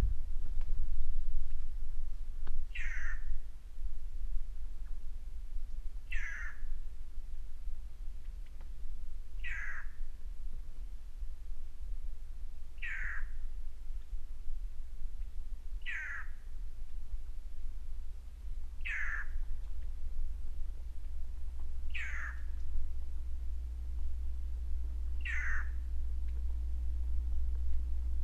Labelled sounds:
Chestnut-crowned Antpitta (Grallaria ruficapilla)